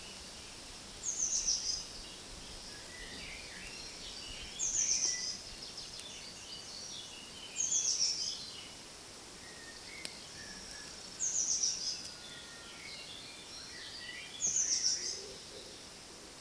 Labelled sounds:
Eurasian Blue Tit (Cyanistes caeruleus)
- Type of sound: call
- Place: Galez, Hautes-Pyrénées, Occitanie, France
- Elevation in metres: 480
- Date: 2021-05-14 07:00
- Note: AudioMoth recording. Under the rain